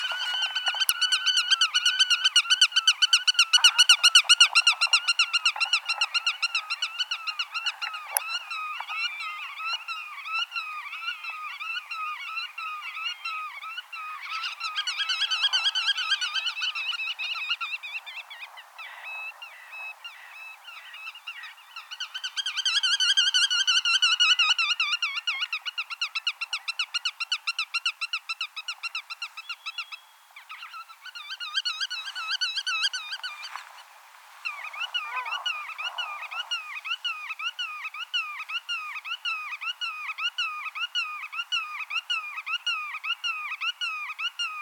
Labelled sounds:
Black-tailed Godwit (Limosa limosa)
- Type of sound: song
- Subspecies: limosa
- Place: Mścichy, Biebrza Marshes, Poland
- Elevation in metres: 100
- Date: 2014-04-12 15:15
- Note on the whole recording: arial display and song of several birds, typical song/call given at varying speeds